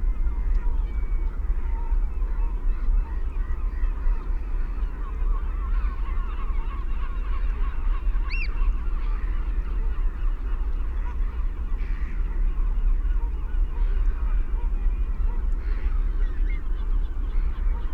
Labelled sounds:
Canada Goose (Branta canadensis)
- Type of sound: call